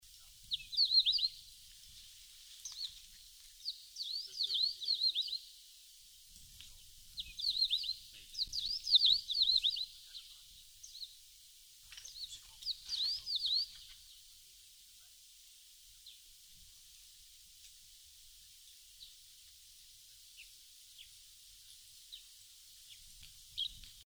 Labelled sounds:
Black-crowned Sparrow-Lark (Eremopterix nigriceps)
- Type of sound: call, song
- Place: Aousserd road, Oued Jenna, Morocco
- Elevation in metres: 280
- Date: 2016-04-21 19:00